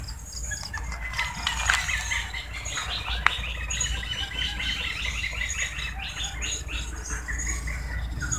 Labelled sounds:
Oriental Pied Hornbill (Anthracoceros albirostris)
- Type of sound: call
- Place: Pulau Ubin, Singapore
- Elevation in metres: 0
- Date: 2018-08-09 08:59